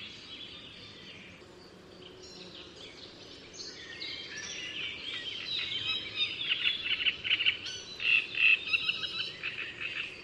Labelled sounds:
Great Reed Warbler (Acrocephalus arundinaceus)
- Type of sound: song